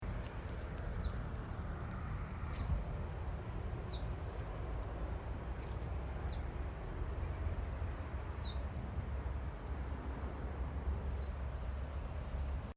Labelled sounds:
Iberian Chiffchaff (Phylloscopus ibericus)
- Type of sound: call
- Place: Fuerteventura (near Costa Calma), Las Palmas, Canarias, Spain
- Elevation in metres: 6
- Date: 2021-09-26 07:15